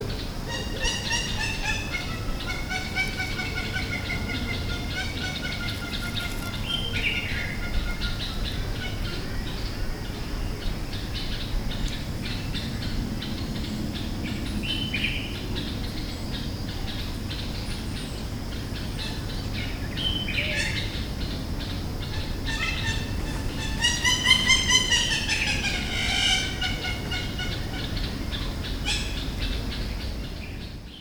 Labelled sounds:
Hamerkop (Scopus umbretta)
- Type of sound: call
- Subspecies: umbretta
- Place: Botanical Gardens Entebbe, Wakisso District, Uganda
- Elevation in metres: 1100
- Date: 2013-06-11 18:45
- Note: Alarm call (?) near breeding site, in hotel garden